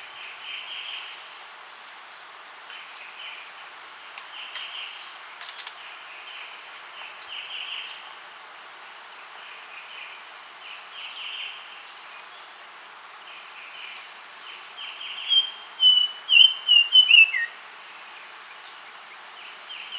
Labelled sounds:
Pale Blue Flycatcher (Cyornis unicolor)
- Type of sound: song